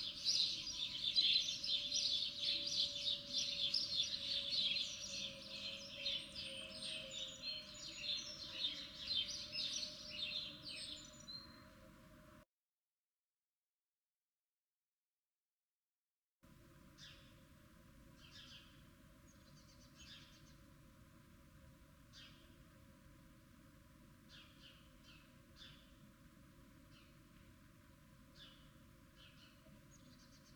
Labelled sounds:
House Sparrow (Passer domesticus)